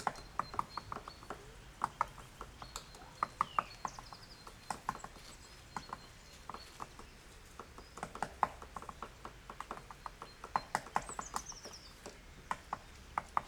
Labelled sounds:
Great Spotted Woodpecker (Dendrocopos major)
- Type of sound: call